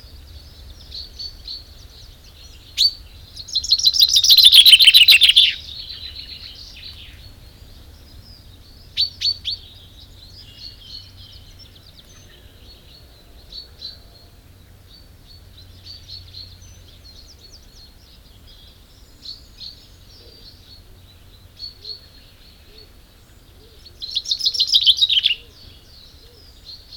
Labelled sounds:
Common Chaffinch (Fringilla coelebs)